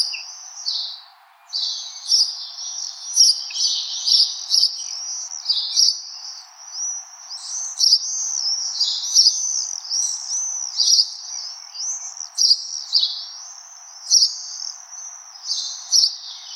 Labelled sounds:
House Sparrow (Passer domesticus)
- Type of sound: call